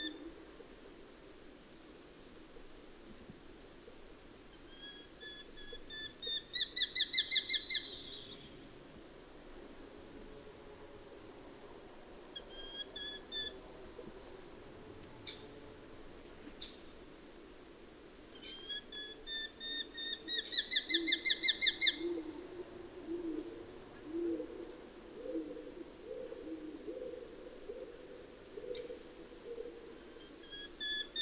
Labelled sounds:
Eurasian Hobby (Falco subbuteo)
- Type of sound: song